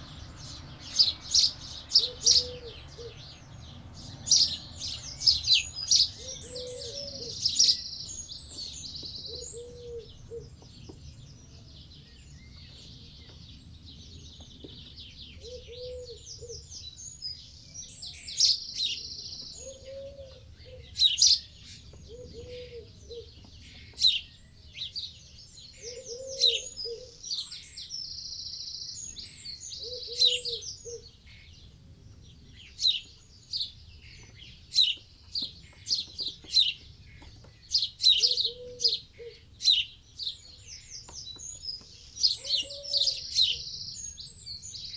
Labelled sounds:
House Sparrow (Passer domesticus)
- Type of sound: call